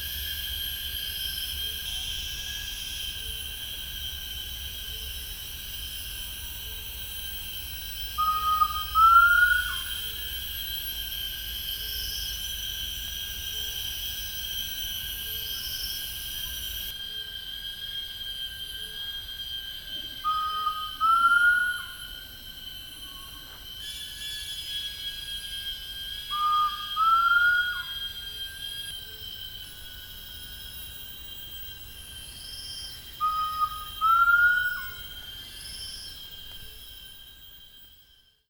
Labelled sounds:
Bornean Peacock-Pheasant (Polyplectron schleiermacheri)
- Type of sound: song
- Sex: male
- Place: Sungai Wain Protection Forest, East Kalimantan, Borneo, Indonesia
- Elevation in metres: 100
- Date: 2015-03-29 08:00